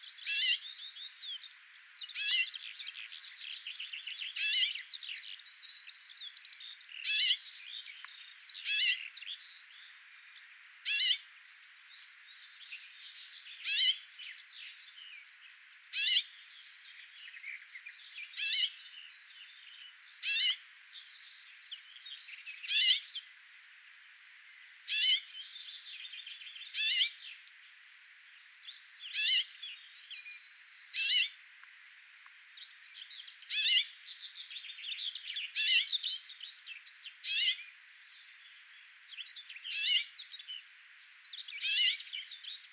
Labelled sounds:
Common Rosefinch (Carpodacus erythrinus)
- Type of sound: call